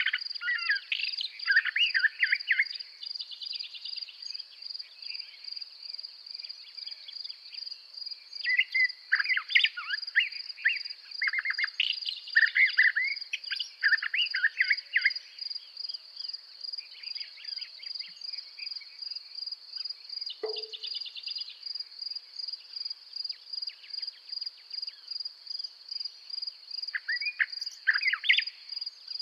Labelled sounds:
Curve-billed Thrasher (Toxostoma curvirostre)
- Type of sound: song